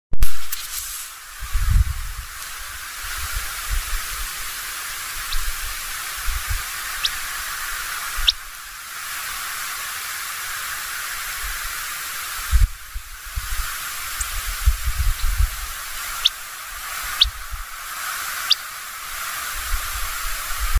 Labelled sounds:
Rufous-banded Miner (Geositta rufipennis)
- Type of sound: call
- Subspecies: fasciata
- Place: Farellones, Santiago, Chile
- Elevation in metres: 2700
- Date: 2007-11-01 18:00